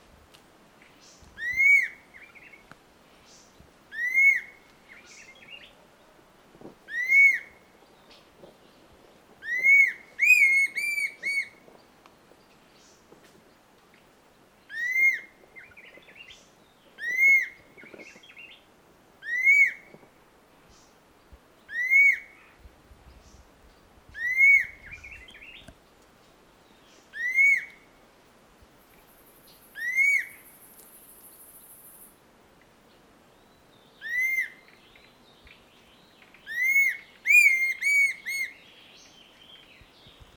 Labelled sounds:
Ochraceous Attila (Attila torridus)